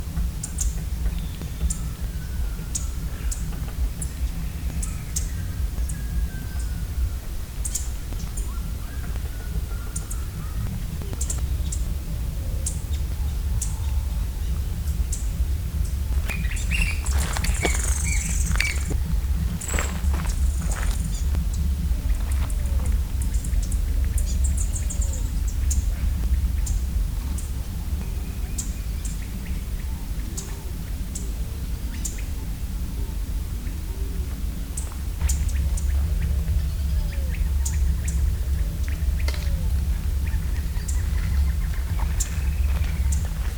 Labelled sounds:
Hooded Tanager (Nemosia pileata)
- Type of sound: call, song
- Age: adult
- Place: Hidrolândia, Mata do bacuri - Goiás, Brazil
- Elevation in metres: 750
- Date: 2023-06-18 7:04
- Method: in the hand